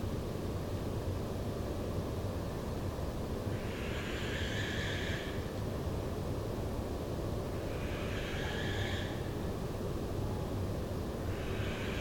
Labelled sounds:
Western Barn Owl (Tyto alba)